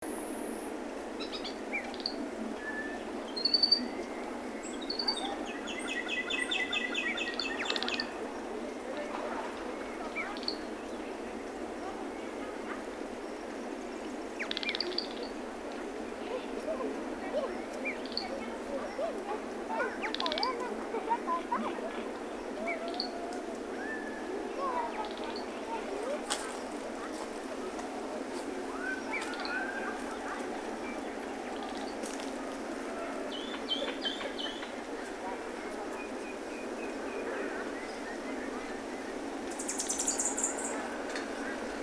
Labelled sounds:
Brown-throated Martin (Riparia paludicola)
- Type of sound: flight call
- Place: Antananarivo, Antananarivo Atsimondrano, Antananarivo, Madagascar
- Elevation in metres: 1200
- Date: 2010-11-27 11:00